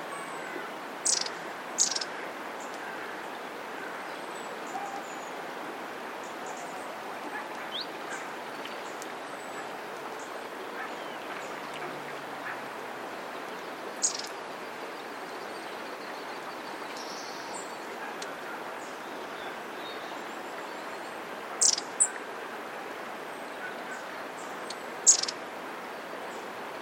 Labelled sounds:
Long-tailed Tit (Aegithalos caudatus)